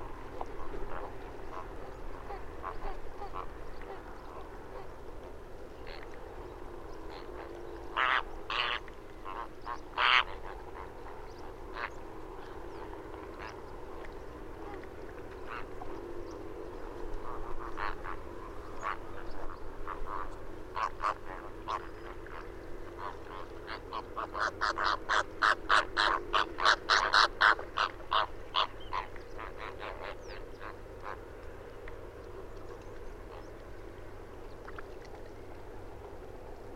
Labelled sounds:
Greater Flamingo (Phoenicopterus roseus)
- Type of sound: call